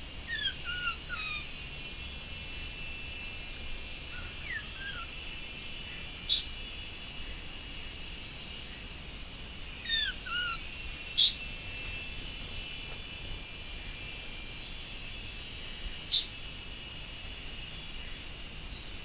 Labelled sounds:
Olivaceous Flatbill (Rhynchocyclus olivaceus)
- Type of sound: call
- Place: Torti, San Francisco Nature Reserve, Panama
- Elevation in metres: 320
- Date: 2017-02-09 09:54